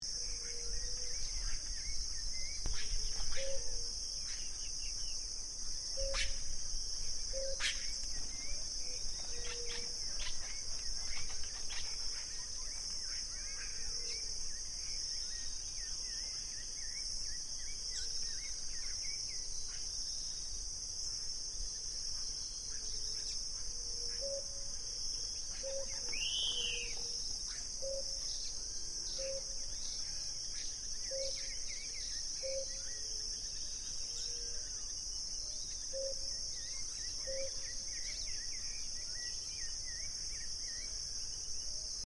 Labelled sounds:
Blue Ground Dove (Claravis pretiosa)
- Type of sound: song
- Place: Reserva Ecológica de Guapi Açu (REGUA), RJ, Brazil
- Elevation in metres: 30
- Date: 2011-12-05 08:36
- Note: Natural song, from a bird perched on a horizontal branch 20m away, and ~8m off the ground. Recorded from footpaths that encircle the wetlands on the main lodge grounds